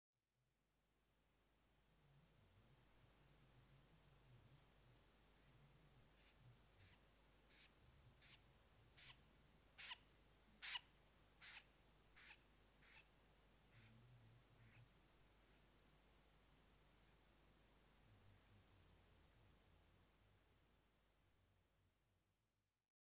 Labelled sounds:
Common Snipe (Gallinago gallinago)
- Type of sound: nocturnal flight call
- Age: adult
- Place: Rùm, Highland Council, Scotland, United Kingdom
- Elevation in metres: 10
- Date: 2022-12-08 22:12